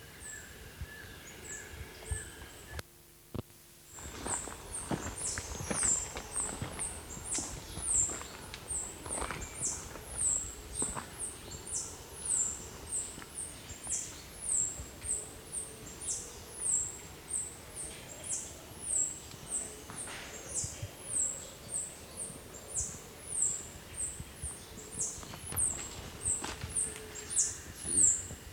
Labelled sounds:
Sierra Nevada Brushfinch (Arremon basilicus)
- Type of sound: song